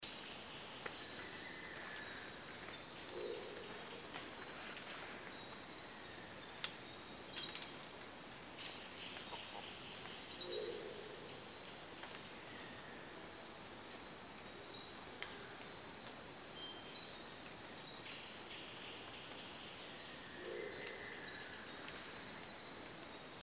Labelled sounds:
Crested Owl (Lophostrix cristata)
- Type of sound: song
- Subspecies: cristata
- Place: Almeirim/Pará, Brazil
- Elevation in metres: 80
- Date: 2011-07-26 06:00